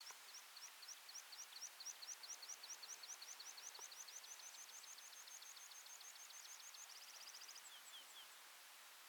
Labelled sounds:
Meadow Pipit (Anthus pratensis)
- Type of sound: song
- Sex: male
- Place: Bournemouth, Christchurch and Poole (near Bournemouth), Dorset, England, United Kingdom
- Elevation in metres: 20
- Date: 2022-03-14 10:04
- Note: Slight high pass filter added to recording to reduce background noise